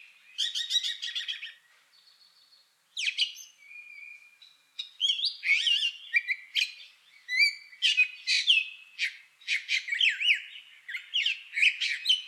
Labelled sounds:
Chinese Blackbird (Turdus mandarinus)